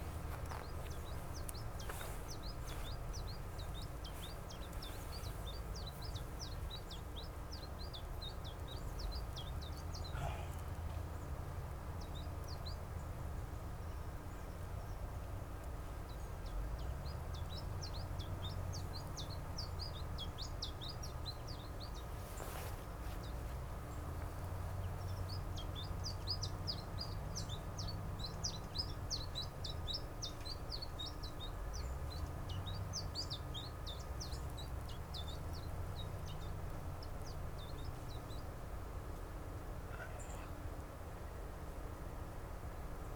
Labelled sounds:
Common Chiffchaff (Phylloscopus collybita)